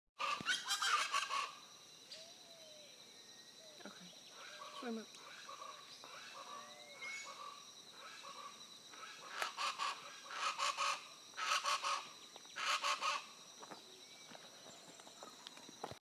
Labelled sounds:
Plain Chachalaca (Ortalis vetula)
- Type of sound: call
- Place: Lamanai Outpost Lodge, Orange Walk, Belize
- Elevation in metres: 20
- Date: 2015-04-11 07:00